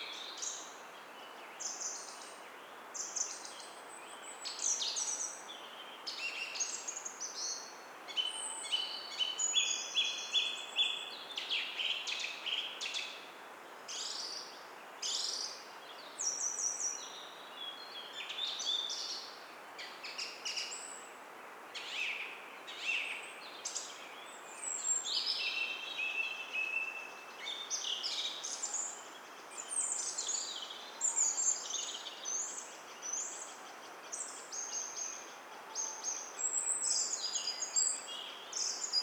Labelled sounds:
Song Thrush (Turdus philomelos)
- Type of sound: song